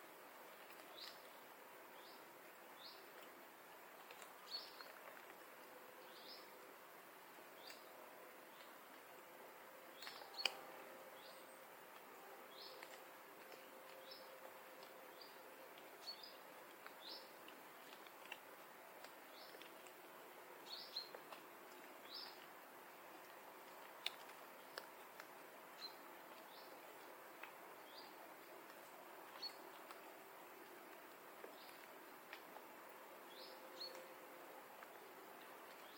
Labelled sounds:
Common Chaffinch (Fringilla coelebs)
- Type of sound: call